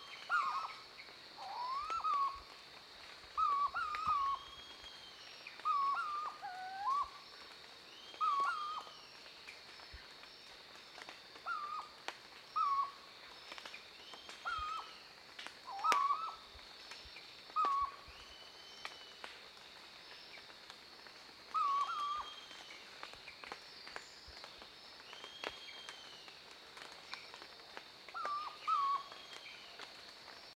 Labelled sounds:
Purple-throated Fruitcrow (Querula purpurata)
- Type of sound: song